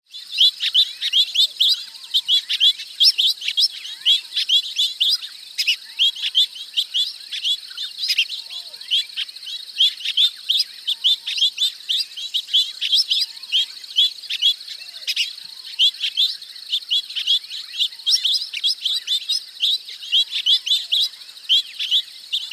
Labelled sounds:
Rufous-throated Honeyeater (Conopophila rufogularis)
- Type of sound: song
- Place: Georgetown, Etheridge Shire, Queensland, Australia
- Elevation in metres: 260
- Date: 2022-02-01 06:30